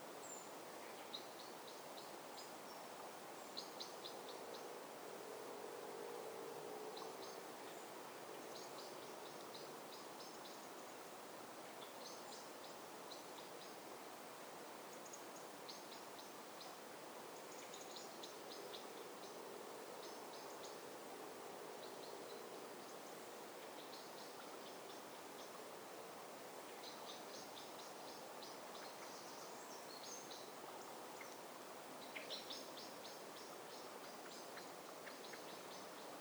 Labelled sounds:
Common Blackbird (Turdus merula)